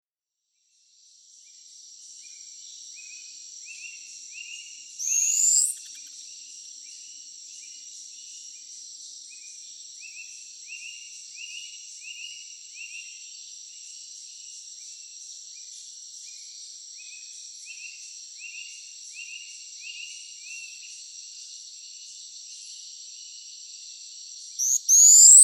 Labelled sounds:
Eye-ringed Flatbill (Rhynchocyclus brevirostris)
- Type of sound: call
- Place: La Selva biological station, Heredia, Costa Rica
- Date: 2010-03-14 06:30
- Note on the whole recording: (Background: Bright-rumped Attila)